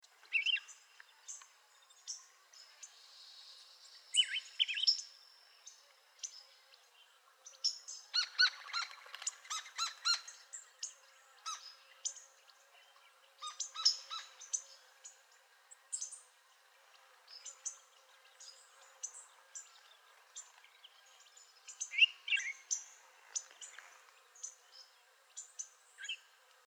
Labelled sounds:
Black-headed Grosbeak (Pheucticus melanocephalus)
- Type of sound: call, subsong
- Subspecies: melanocephalus
- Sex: male
- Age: juvenile
- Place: Leslie Canyon National Wildlife Refuge, Cochise County, Arizona, United States
- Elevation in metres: 1400
- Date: 2022-09-12 08:15
- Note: subsong, different from recorded before; it did not sing for very long